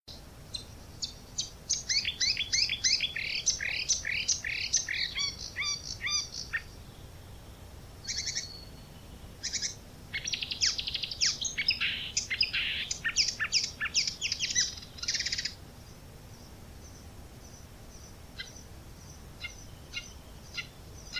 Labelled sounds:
Marsh Warbler (Acrocephalus palustris)
- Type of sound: song
- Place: Kölbäck, Älvestad, Mjölby Municipality, Östergötlands län, Sweden
- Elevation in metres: 70
- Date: 2019-06-20 01:00